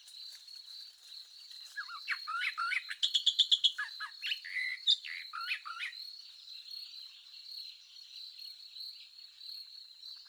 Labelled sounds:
Blue Mockingbird (Melanotis caerulescens)